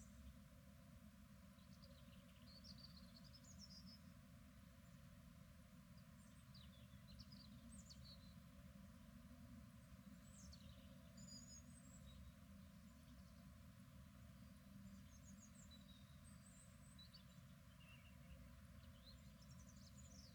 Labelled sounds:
Song Thrush (Turdus philomelos)